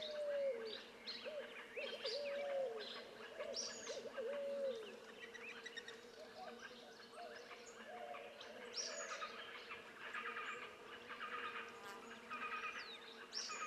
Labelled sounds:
Red-billed Pigeon (Patagioenas flavirostris)
- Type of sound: song